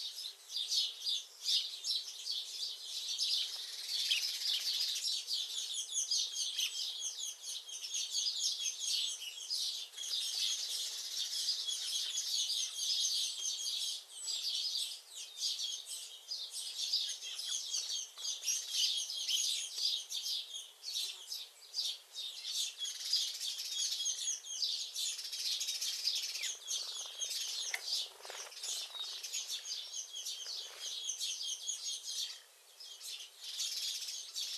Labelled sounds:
House Sparrow (Passer domesticus)